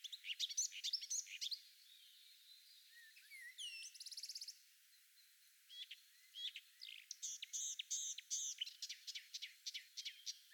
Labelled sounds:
Marsh Warbler (Acrocephalus palustris)
- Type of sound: song